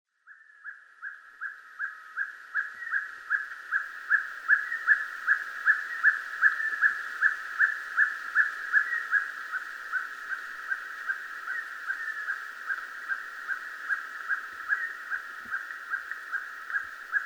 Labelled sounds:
Emerald Toucanet (Aulacorhynchus prasinus)
- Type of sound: song
- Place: Morazan, El Salvador
- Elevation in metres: 1400
- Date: 2014-03-29